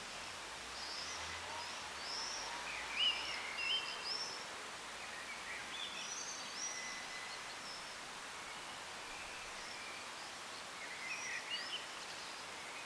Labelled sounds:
Common Swift (Apus apus)